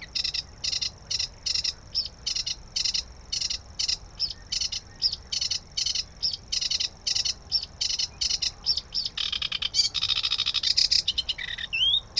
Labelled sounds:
Sedge Warbler (Acrocephalus schoenobaenus)
- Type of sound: song